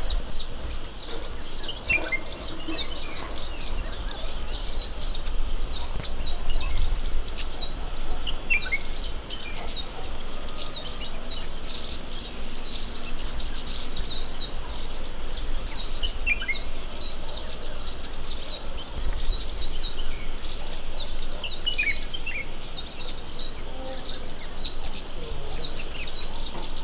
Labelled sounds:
Brown-winged Parrotbill (Sinosuthora brunnea)
- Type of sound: call